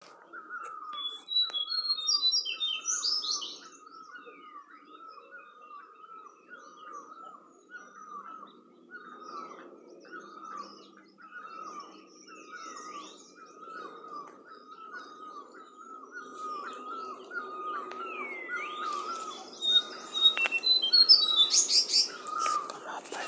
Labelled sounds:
Lesser Shortwing (Brachypteryx leucophris)
- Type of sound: song
- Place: West Kameng, Arunachal Pradesh, India
- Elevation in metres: 2400
- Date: 2018-05-08 14:30